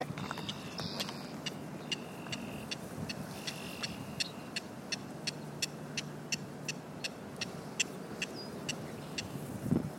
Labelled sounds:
King Rail (Rallus elegans)
- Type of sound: song
- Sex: male
- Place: Westport, Bristol, Massachusetts, United States
- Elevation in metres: 10
- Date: 2013-06-25 09:30
- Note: habitat brakish marsh that hosted a Clapper Rail earlier in month